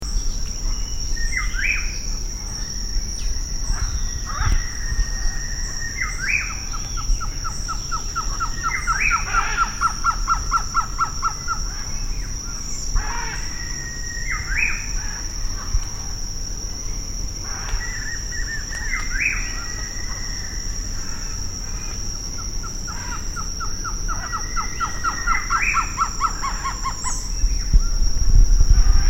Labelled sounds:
Blue-crowned Trogon (Trogon curucui)
- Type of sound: song
- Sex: male
- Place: Palmas, Tocantins, Brazil
- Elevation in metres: 500
- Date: 2009-12-16 10:00